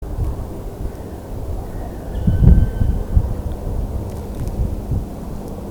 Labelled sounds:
Black Woodpecker (Dryocopus martius)
- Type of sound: call
- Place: Urzhumka, Zvenigovsky District, Mari El Republic, Russian Federation
- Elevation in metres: 60
- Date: 2014-02-15 10:00